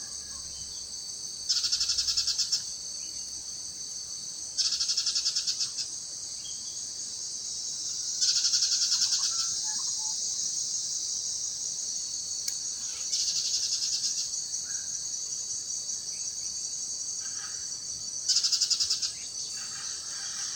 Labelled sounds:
Tawny-faced Gnatwren (Microbates cinereiventris)
- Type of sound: call